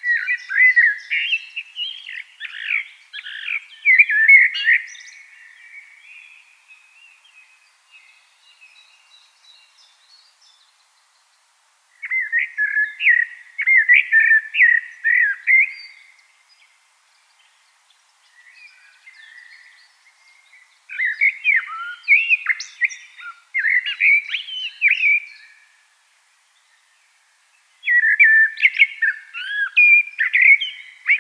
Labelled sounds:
Common Blackbird (Turdus merula)
- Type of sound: song